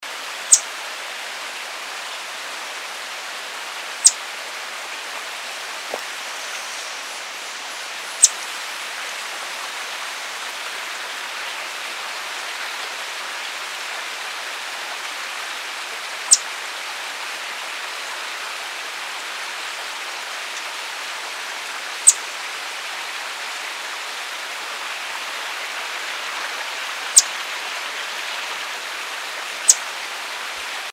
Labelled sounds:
Scaly-breasted Cupwing (Pnoepyga albiventer)
- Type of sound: call
- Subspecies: albiventer
- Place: Wangdue Valley, Bhutan
- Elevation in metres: 1800
- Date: 2012-11-08 09:00
- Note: Calling from a small stone on a skree slope with water flowing and thick bushes